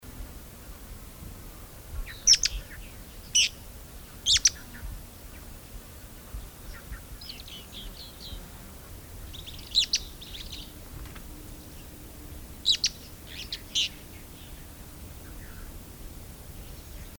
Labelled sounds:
Tumbesian Tyrannulet (Phaeomyias tumbezana)
- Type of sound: call
- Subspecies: tumbezana
- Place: Guayas: 3 km E Pacoa Beach, Ecuador
- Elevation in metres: 10
- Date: 2003-12-01 06:15